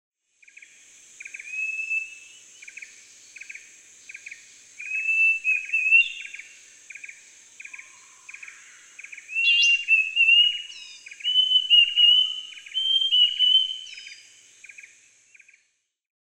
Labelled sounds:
Plaintive Cuckoo (Cacomantis merulinus)